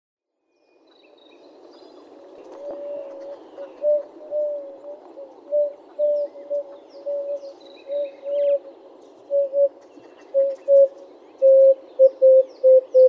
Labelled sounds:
Emerald-spotted Wood Dove (Turtur chalcospilos)
- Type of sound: song
- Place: Cheetah Inn area, Hoedspruit, Limpopo, South Africa
- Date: 2013-02-12 07:00